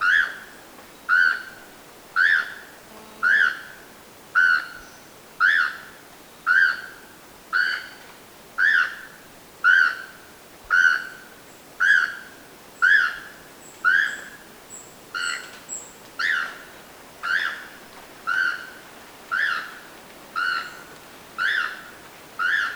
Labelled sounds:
Choco Toucan (Ramphastos brevis)
- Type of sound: song